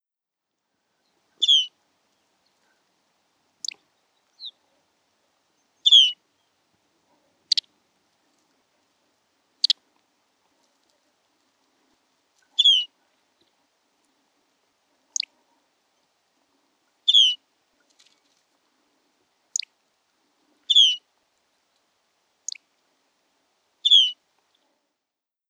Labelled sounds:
Lapland Longspur (Calcarius lapponicus)
- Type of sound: call
- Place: Övre Soppero, Kiruna Municipality, Norrbottens län, Sweden
- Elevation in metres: 380
- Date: 2021-06-01 10:00